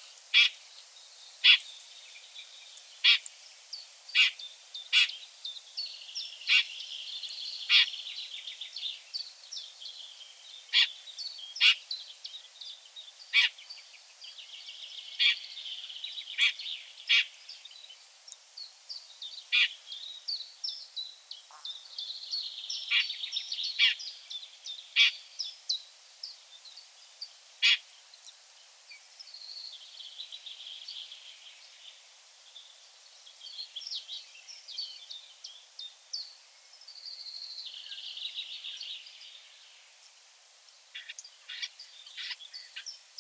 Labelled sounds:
Marsh Warbler (Acrocephalus palustris)